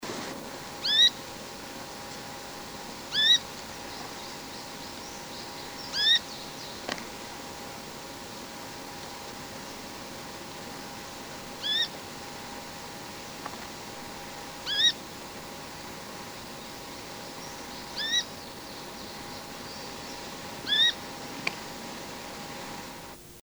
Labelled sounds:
Rufous Spinetail (Synallaxis unirufa)
- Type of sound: song
- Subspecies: ochrogaster
- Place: Huánuco: Carpish Tunnel, Peru
- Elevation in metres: 2760
- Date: 1983-08-06